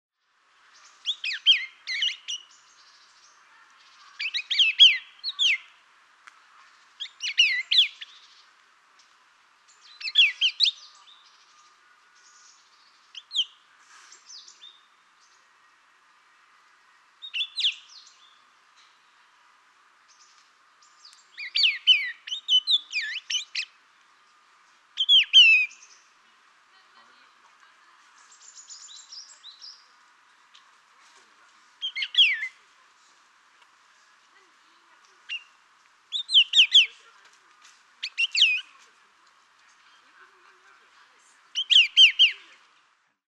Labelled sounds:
Brown-cheeked Laughingthrush (Trochalopteron henrici)
- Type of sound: call
- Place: Summer Palace park, Lhasa, China
- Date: 2019-07-23 10:00